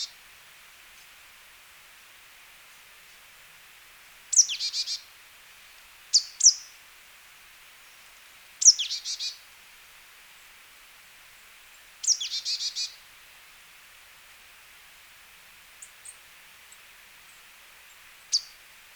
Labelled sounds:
Marsh Tit (Poecile palustris)
- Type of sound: call